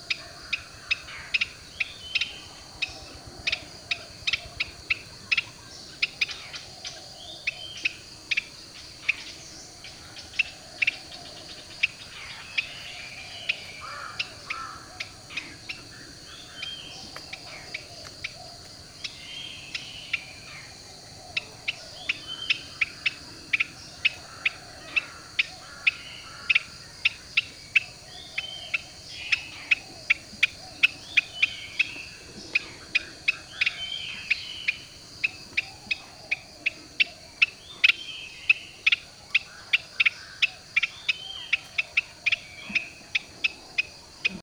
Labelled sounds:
Radde's Warbler (Phylloscopus schwarzi)
- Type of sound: call